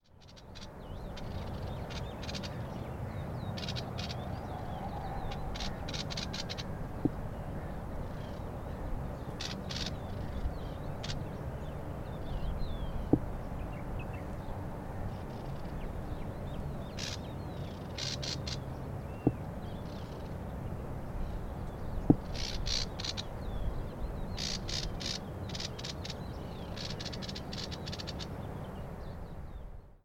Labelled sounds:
Marsh Warbler (Acrocephalus palustris)
- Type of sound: call
- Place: Lulu Island, Abu Dhabi, United Arab Emirates
- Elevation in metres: 0
- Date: 2020-05-01 07:00